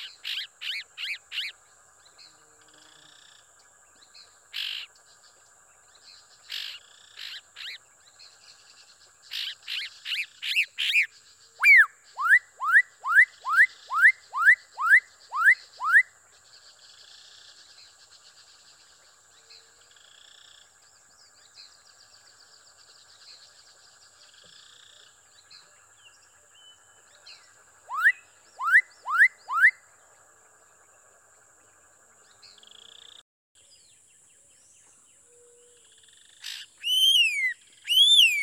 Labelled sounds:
Black-capped Donacobius (Donacobius atricapilla)